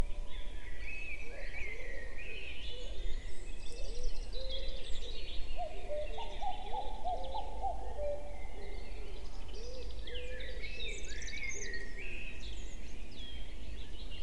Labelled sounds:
Common Cuckoo (Cuculus canorus)
- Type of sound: song
- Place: Bishops Wood, near Chipnall, Shropshire/Staffordshire, England, United Kingdom
- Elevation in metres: 140
- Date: 2021-05-12 21:00